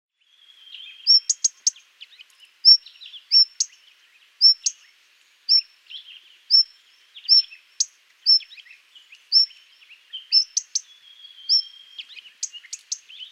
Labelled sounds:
Blue-fronted Redstart (Phoenicurus frontalis)
- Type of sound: call
- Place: Eagle Nest, Lama camp area, Arrunachal Pradesh, India
- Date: 2018-04-03 16:00
- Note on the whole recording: Female, presumably of this species